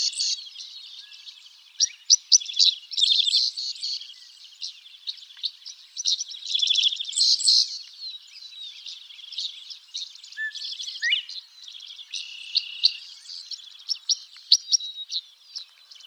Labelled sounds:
Dickcissel (Spiza americana)